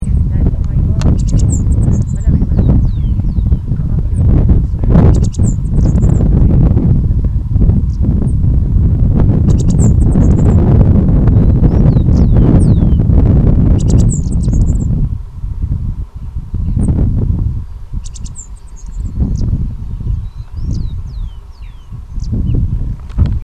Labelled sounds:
Black-masked Finch (Coryphaspiza melanotis)
- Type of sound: song
- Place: Carrancas, Minas Gerais, Brazil
- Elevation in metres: 1255
- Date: 2010-10-30 06:50